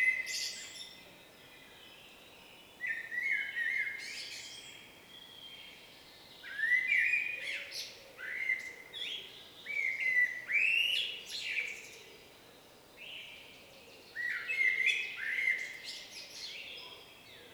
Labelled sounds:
Common Blackbird (Turdus merula)
- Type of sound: song